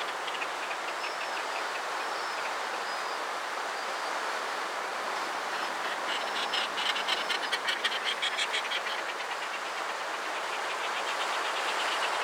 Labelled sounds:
Inca Tern (Larosterna inca)
- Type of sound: song